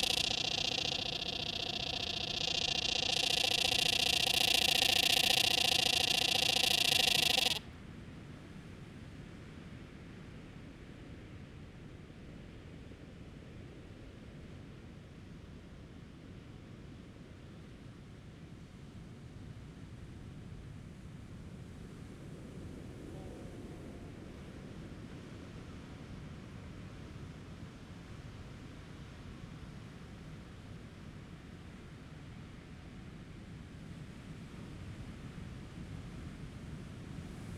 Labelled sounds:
Grey Petrel (Procellaria cinerea)
- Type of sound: song